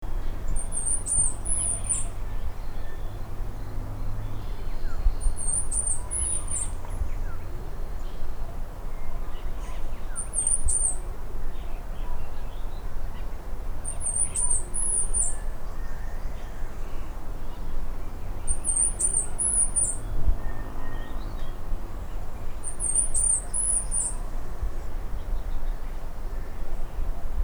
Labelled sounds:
Chestnut-capped Brushfinch (Arremon brunneinucha)
- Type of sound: call
- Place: Distrito Metropolitano de Quito, Pichincha, Parroquia Nanegalito, Nueva Granada, Hacienda Los Yumbos, Ecuador
- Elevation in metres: 1600
- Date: 2020-08-30 06:52